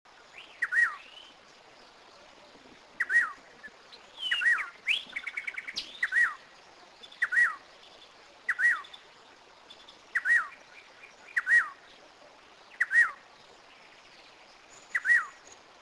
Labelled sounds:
Rosy Thrush-tanager (Rhodinocichla rosea)
- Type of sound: call
- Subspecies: schistacea
- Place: Chacalilla (pueblo), Nayarit, MX, Mexico
- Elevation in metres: 30
- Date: 2014-06-17 07:00